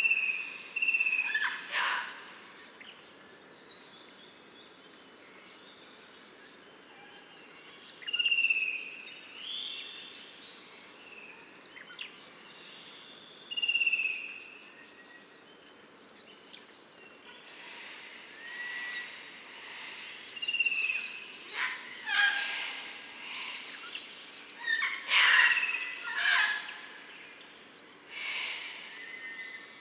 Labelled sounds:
Fan-tailed Cuckoo (Cacomantis flabelliformis)
- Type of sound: song